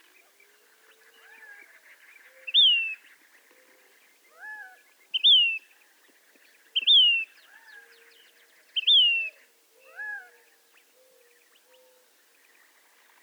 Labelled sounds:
Say's Phoebe (Sayornis saya)
- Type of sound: song